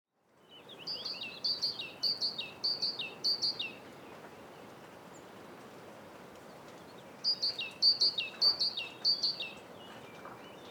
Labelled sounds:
Great Tit (Parus major)
- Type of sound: song
- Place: Cordes-sur-Ciel, Tarn, Occitanie, France
- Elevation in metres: 280
- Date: 2022-04-02 12:10